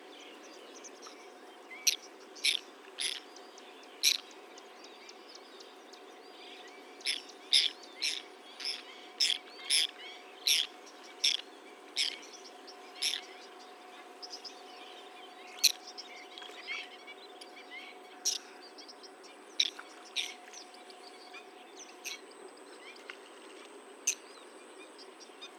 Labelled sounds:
Whiskered Tern (Chlidonias hybrida)
- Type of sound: flight call
- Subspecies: hybrida
- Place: San Tin Fishponds, New Territories, Hong Kong, China
- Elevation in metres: 5
- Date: 2020-09-29 09:30
- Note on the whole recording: Flock of birds foraging over fish pond, though many calls uttered by one particularly vocal bird. Normalised, 12dB HP filter at 800Hz